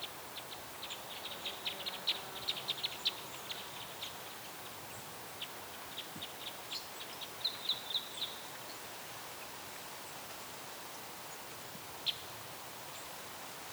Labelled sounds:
Red Crossbill (Loxia curvirostra)